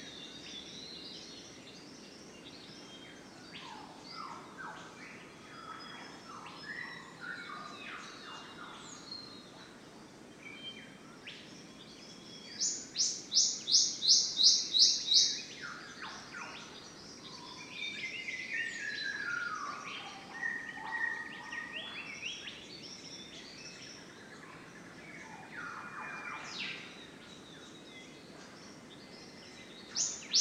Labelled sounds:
Rufous Scrubbird (Atrichornis rufescens)